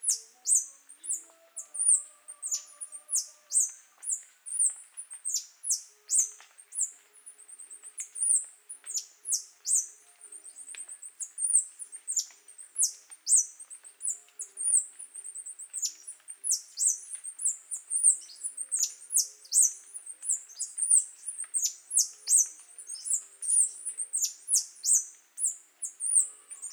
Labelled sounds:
Perija Brushfinch (Arremon perijanus)
- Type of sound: song